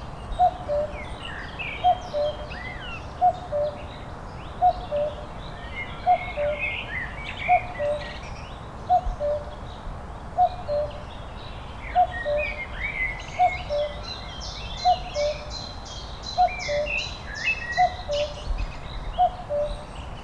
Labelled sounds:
Common Cuckoo (Cuculus canorus)
- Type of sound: song